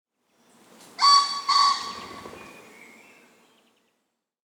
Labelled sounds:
Common Pheasant (Phasianus colchicus)
- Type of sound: song
- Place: Ziarat, Golestan Province, Iran
- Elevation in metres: 1200
- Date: 2022-04-27 13:55